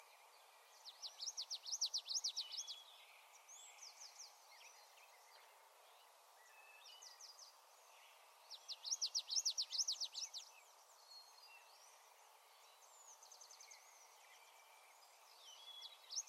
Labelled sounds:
Hooded Yellowthroat (Geothlypis nelsoni)
- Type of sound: song
- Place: Las Minas road, near Xalapa, Veracruz, Mexico
- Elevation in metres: 2323
- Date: 2010-06-23 6:54